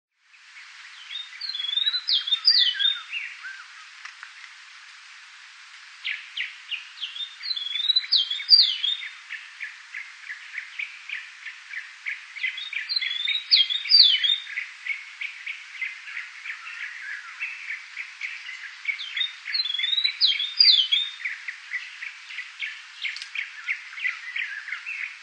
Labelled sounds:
White-browed Crombec (Sylvietta leucophrys)
- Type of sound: song
- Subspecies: leucophrys
- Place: Gatwamba Forest, Kenya
- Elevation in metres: 2300
- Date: 2012-02-02 10:00